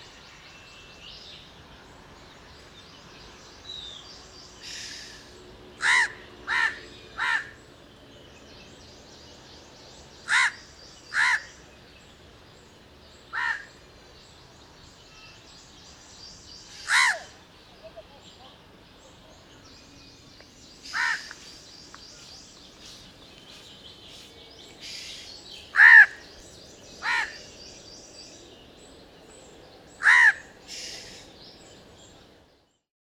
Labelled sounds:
House Crow (Corvus splendens)
- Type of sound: call